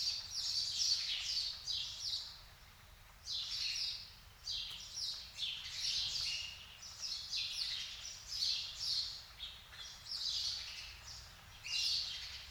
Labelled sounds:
House Sparrow (Passer domesticus)
- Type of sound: call